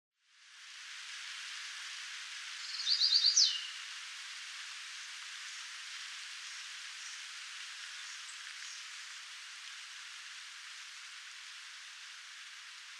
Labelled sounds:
Colima Warbler (Leiothlypis crissalis)
- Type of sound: song
- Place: Boot Springs Trail, Big Bend National Park, Brewster Co., Texas, United States
- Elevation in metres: 1500
- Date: 2011-06-22 11:59